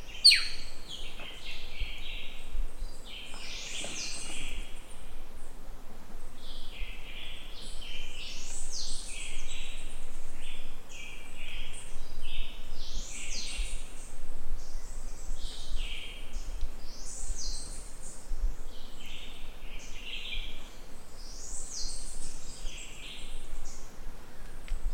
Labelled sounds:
Pearly-eyed Thrasher (Margarops fuscatus)
- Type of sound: song